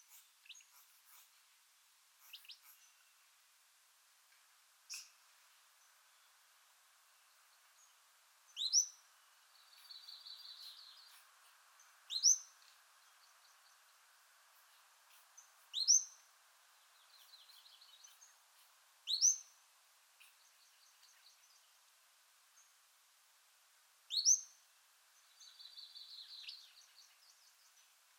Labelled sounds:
Cordilleran Flycatcher (Empidonax occidentalis)
- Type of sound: call